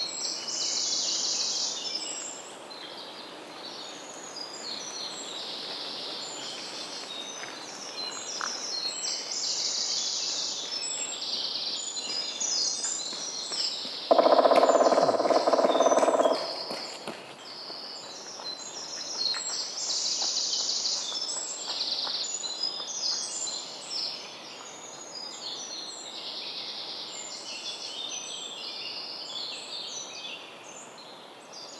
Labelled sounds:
Black Woodpecker (Dryocopus martius)
- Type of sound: drumming